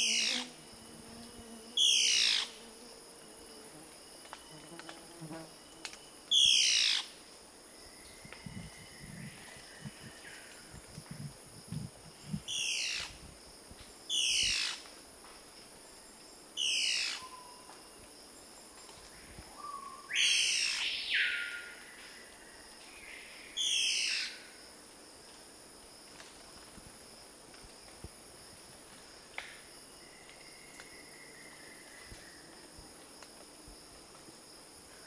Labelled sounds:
Black-spotted Bare-eye (Phlegopsis nigromaculata)